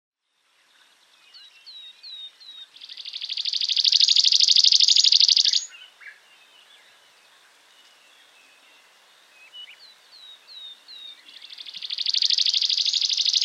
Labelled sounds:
Cinnamon Bracken Warbler (Bradypterus cinnamomeus)
- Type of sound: song
- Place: Plains around Chelinda, Nyika NP, Malawi
- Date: 2017-12-11 10:30